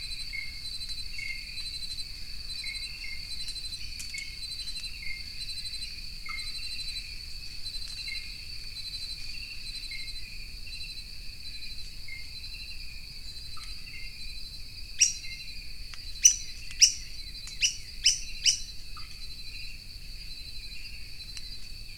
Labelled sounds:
Olivaceous Woodcreeper (Sittasomus griseicapillus)
- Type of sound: call